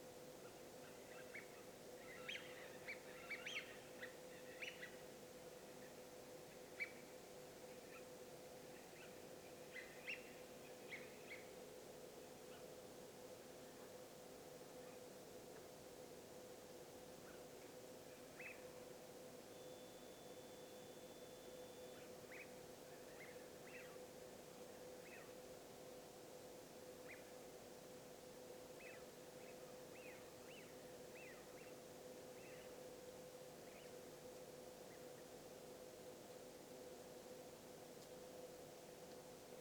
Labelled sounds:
Eurasian Wigeon (Mareca penelope)
- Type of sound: flight call, nocturnal flight call
- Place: Wijk bij Duurstede, Utrecht, Netherlands
- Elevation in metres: 4
- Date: 2020-04-02 3:31
- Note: Nocturnal flight calls of a small group migrating. Nocturnal recording from backyard. Olympus LS12 with 2 Primo EM172 mics